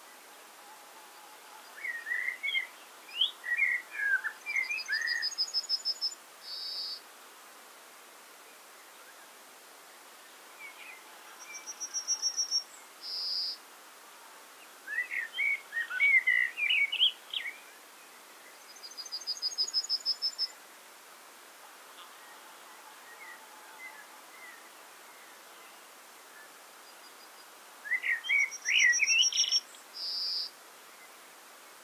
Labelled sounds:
Common Blackbird (Turdus merula)
- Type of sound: song